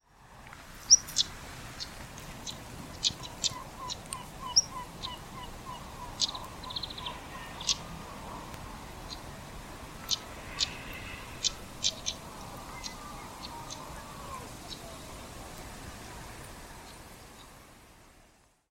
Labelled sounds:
European Stonechat (Saxicola rubicola)
- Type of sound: call
- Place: Estuário do Âncora, Caminha, Viana do Castelo, Portugal
- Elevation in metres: 0
- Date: 2023-07-21 19:03